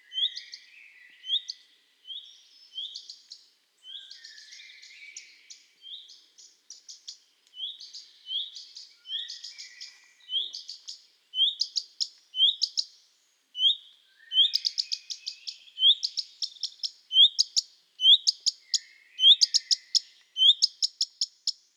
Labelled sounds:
Common Redstart (Phoenicurus phoenicurus)